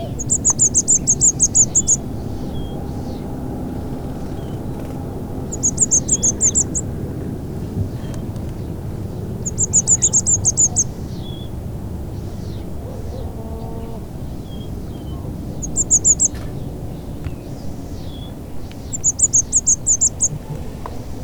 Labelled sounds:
Cinereous Conebill (Conirostrum cinereum)
- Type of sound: song